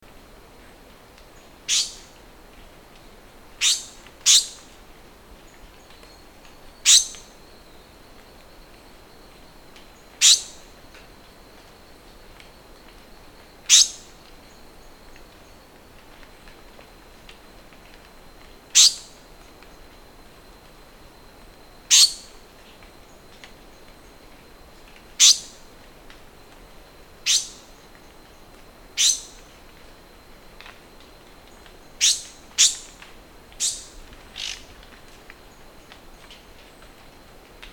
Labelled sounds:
Black-cheeked Gnateater (Conopophaga melanops)
- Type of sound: call
- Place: Ubatuba, SP. Folha Seca., Brazil
- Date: 2010-07-02 08:57
- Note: response after playback